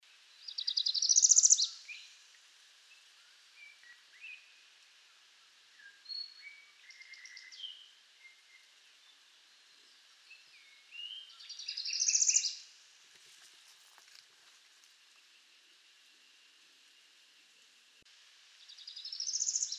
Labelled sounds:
Tropical Parula (Setophaga pitiayumi)
- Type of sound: song
- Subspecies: pulchra
- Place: Rancho Santa Barbara, Sonora, Mexico
- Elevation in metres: 900
- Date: 2018-05-12 09:20
- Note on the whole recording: interval altered at 0:18